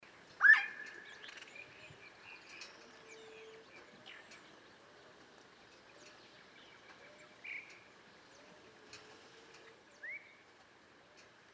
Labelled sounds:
Elegant Quail (Callipepla douglasii)
- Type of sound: song
- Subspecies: bensoni
- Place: Nuri, Rosario de Tesopaco, Sonora, Mexico
- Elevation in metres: 500
- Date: 2018-07-27 13:19
- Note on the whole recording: between Tesopaco del Rosario and Nuri; subspecies based on van Rossem